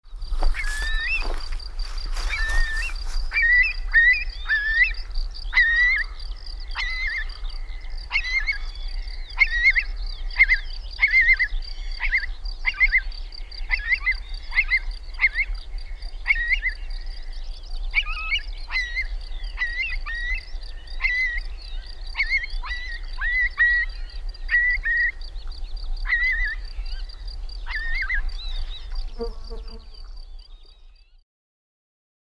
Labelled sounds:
Eurasian Curlew (Numenius arquata)
- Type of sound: alarm call, call
- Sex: male
- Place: Gmina Wiśniewo (near Bogurzynek), Mława County, Masovian Voivodeship, Poland
- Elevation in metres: 110
- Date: 2018-06-09 18:30
- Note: Male with nestlings